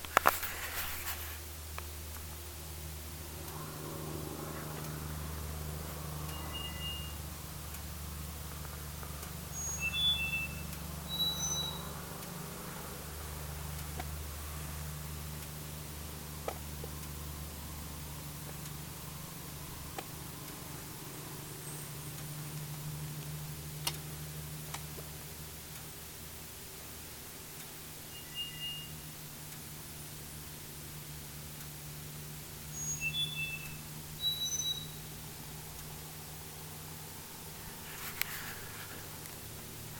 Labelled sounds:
Black-faced Solitaire (Myadestes melanops)
- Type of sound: song
- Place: Villa Mills, Costa Rica
- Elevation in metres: 2500
- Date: 2018-03-05 17:00